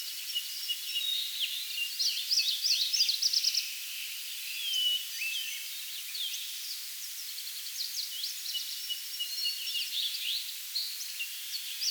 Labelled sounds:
Nashville Warbler (Leiothlypis ruficapilla)
- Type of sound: song
- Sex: male
- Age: adult
- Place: Surveyor Campground, Klamath Falls, Klamath County, Oregon, United States
- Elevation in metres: 1600
- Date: 2021-06-03 08:20